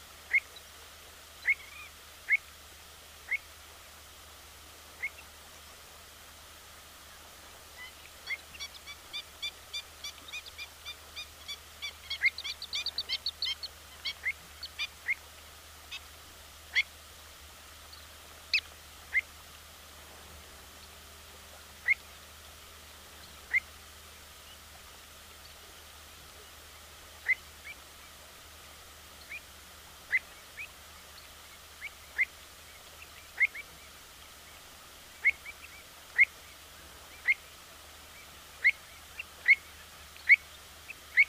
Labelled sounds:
Pied Avocet (Recurvirostra avosetta)
- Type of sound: call